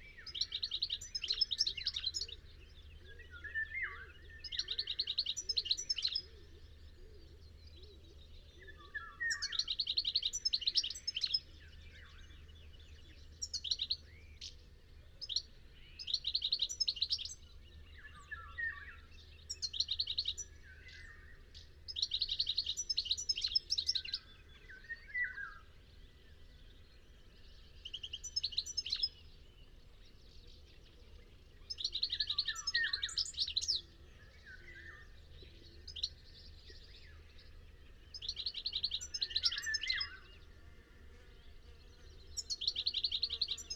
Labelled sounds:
European Goldfinch (Carduelis carduelis)
- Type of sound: song